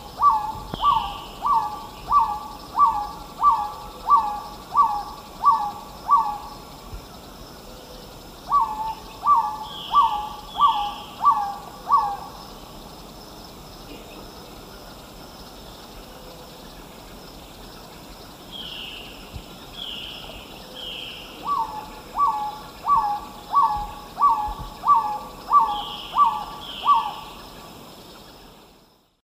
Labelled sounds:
Black-tailed Trogon (Trogon melanurus)
- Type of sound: song